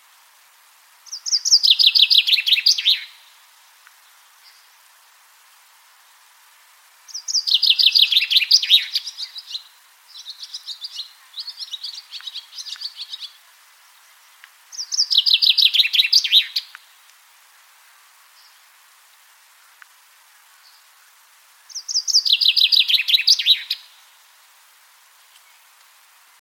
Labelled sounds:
Common Chaffinch (Fringilla coelebs)
- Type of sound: song